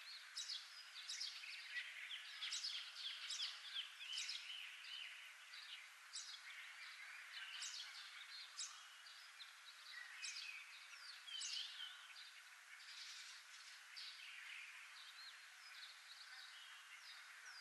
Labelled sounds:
Eurasian Tree Sparrow (Passer montanus)